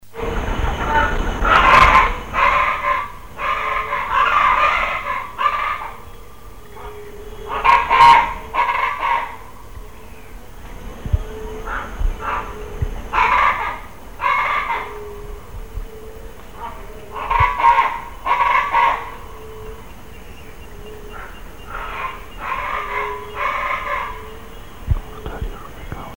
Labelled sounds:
Rufous-vented Chachalaca (Ortalis ruficauda)